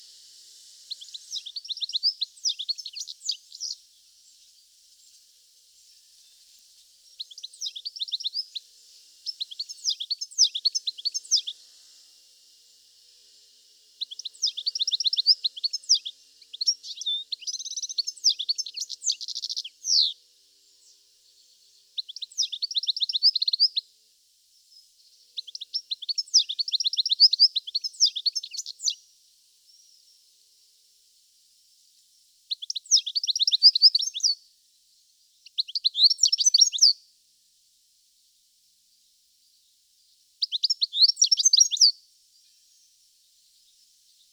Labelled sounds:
European Goldfinch (Carduelis carduelis)
- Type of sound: song
- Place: Saint-Nazaire, Pyrénées-Orientales, Occitanie, France
- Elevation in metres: 0
- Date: 2017-05-26 15:14